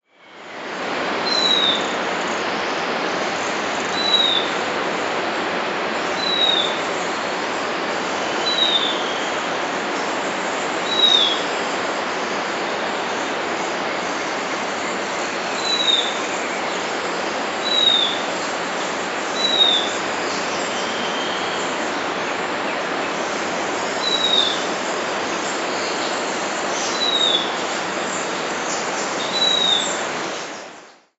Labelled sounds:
Unicolored Antwren (Myrmotherula unicolor)
- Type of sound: song
- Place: Peruíbe, Peruíbe, São Paulo, Brazil
- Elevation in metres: 70
- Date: 2022-09-10 08:35